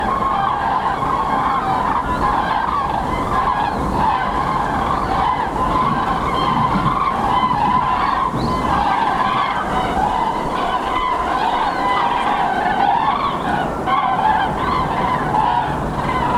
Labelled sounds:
Common Crane (Grus grus)
- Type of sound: flight call, nocturnal flight call
- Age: adult, juvenile
- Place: Cimetière du Père Lachaise, France
- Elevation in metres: 90
- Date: 2020-02-20 23:06